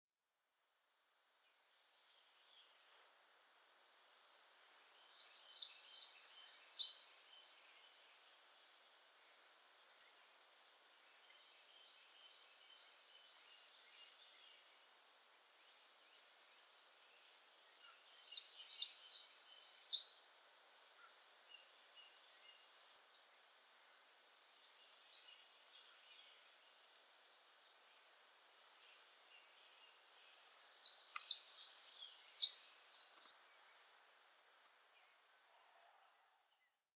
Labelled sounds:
Northern Parula (Setophaga americana)
- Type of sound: song
- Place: Skidaway Island, Chatham County, GA USA, United States
- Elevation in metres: 0
- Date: 2021-05-02 07:30